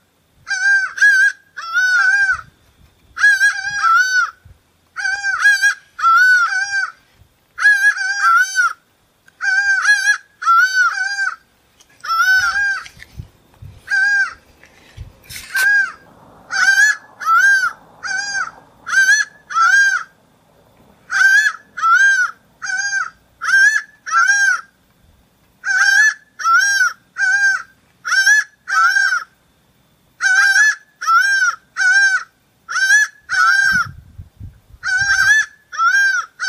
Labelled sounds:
Laughing Falcon (Herpetotheres cachinnans)
- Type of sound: song